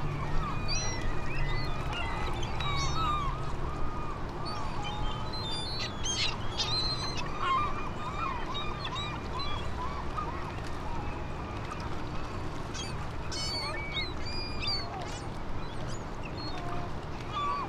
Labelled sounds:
Short-billed Gull (Larus brachyrhynchus)
- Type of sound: call